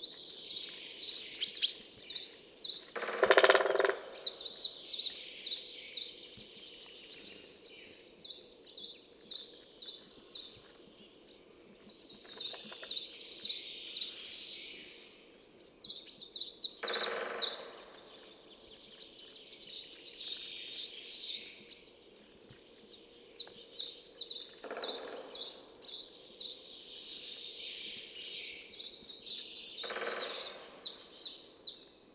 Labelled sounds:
Great Spotted Woodpecker (Dendrocopos major)
- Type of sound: drumming